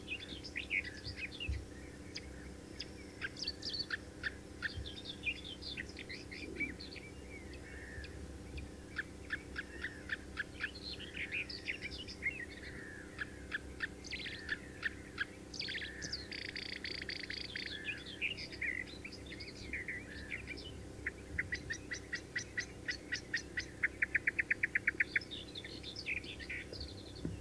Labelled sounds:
Marsh Warbler (Acrocephalus palustris)
- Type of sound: song